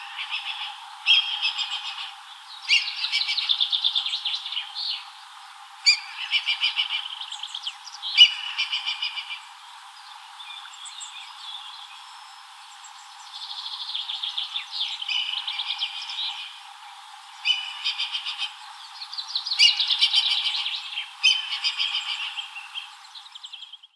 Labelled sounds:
Black Kite (Milvus migrans)
- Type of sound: alarm call